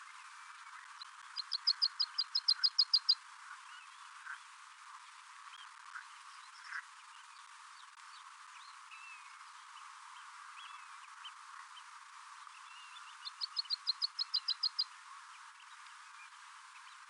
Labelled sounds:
Meadow Pipit (Anthus pratensis)
- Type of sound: song
- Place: Eemnes, Eemnes, Utrecht, Netherlands
- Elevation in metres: 0
- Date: 2019-06-18 21:10